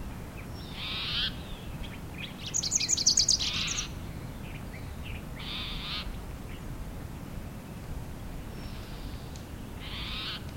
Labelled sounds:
Rufous-crowned Sparrow (Aimophila ruficeps)
- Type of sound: song